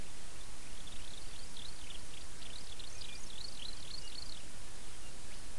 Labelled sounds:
White-winged Fairywren (Malurus leucopterus)
- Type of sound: song
- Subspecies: leuconotus
- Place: Packsaddle, Unincorporated Far West, New South Wales, Australia
- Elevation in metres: 160
- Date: 2017-01-23 07:20